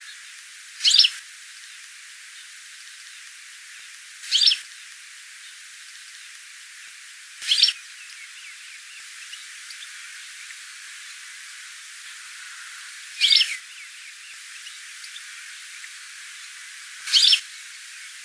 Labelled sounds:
European Goldfinch (Carduelis carduelis)
- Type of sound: call
- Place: La Palme, Aude, Languedoc-Roussillon, France
- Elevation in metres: 5
- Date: 2013-06-07 07:00
- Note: In a bush in swampy environment, near the sea. Motacilla flava ?